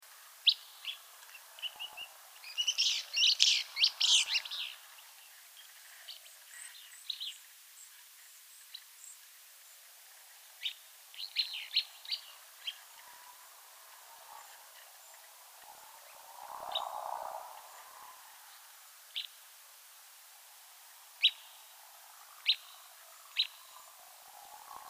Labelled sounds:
Willow Flycatcher (Empidonax traillii)
- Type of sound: call, song, interaction calls
- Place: El Doctor, Sonora, Mexico
- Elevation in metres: 5
- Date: 2021-05-21 10:36